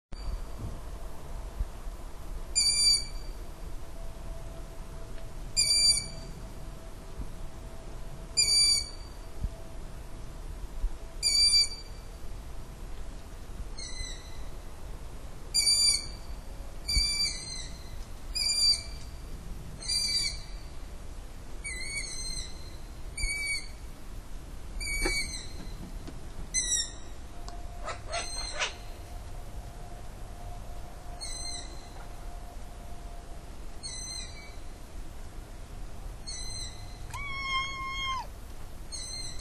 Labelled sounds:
Long-eared Owl (Asio otus)
- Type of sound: begging call
- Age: juvenile
- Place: Touffreville-la-Corbeline, Seine-Maritime, Upper Normandy, France
- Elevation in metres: 130
- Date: 2017-05-21 21:18
- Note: @ 0:26 Bird flying must be one of the parents